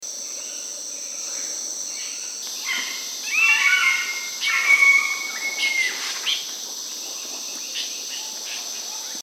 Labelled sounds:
Biak Scrubfowl (Megapodius geelvinkianus)
- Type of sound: song
- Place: Biak, Papua Barat (West Papua), Indonesia
- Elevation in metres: 120
- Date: 2013-07-16 09:20
- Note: the same bird as XC166881, XC166882